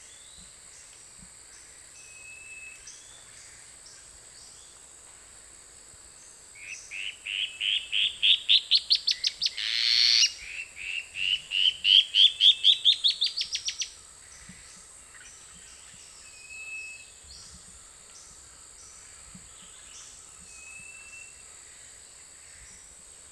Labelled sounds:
Dusky-throated Antshrike (Thamnomanes ardesiacus)